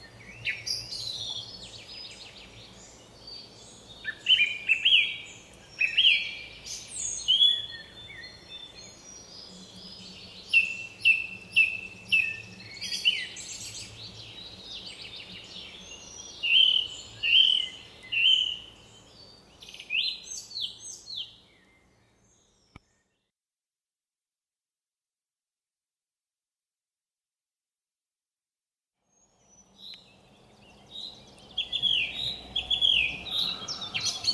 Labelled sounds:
Song Thrush (Turdus philomelos)
- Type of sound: song